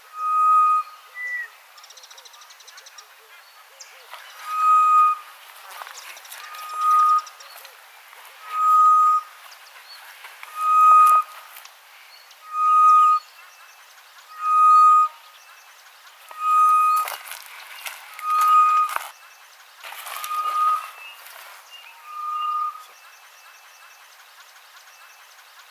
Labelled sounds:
Grey-headed Bushshrike (Malaconotus blanchoti)
- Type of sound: song